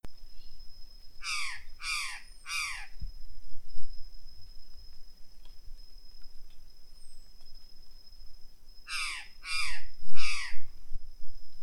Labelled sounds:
Curl-crested Jay (Cyanocorax cristatellus)
- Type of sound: call, song
- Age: adult
- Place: Santa Rita do Novo Destino, Goiás, Chácara Jayrson, Brazil
- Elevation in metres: 500
- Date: 2021-01-04 6:40
- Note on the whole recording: Havia um bando de aproximadamente 8 gralhas de cada espécie e pareciam incomodados com minha presença